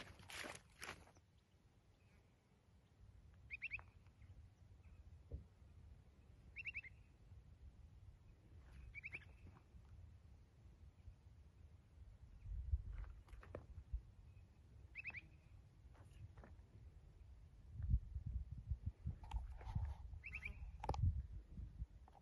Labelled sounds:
Upland Sandpiper (Bartramia longicauda)
- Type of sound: flight call
- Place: Etang de Capestang (near Montels), Hérault, Occitanie, France
- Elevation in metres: 0
- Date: 2023-10-01 10:00